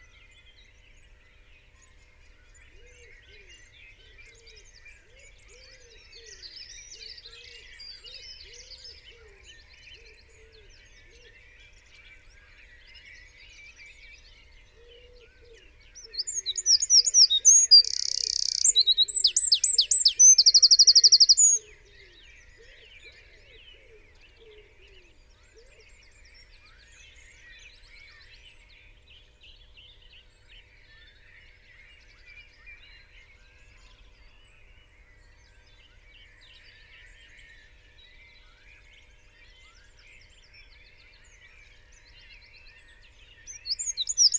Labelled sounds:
Eurasian Wren (Troglodytes troglodytes)
- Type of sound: song